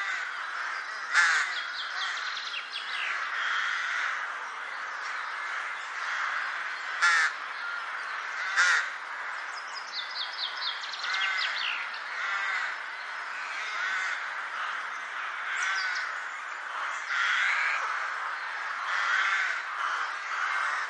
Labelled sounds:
Rook (Corvus frugilegus)